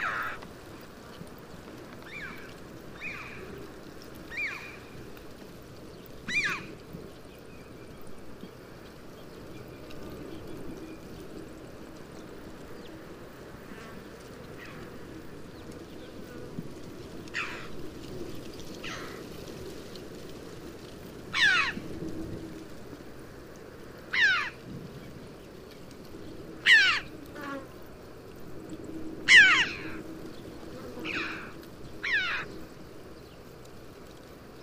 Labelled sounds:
Red-billed Chough (Pyrrhocorax pyrrhocorax)
- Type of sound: call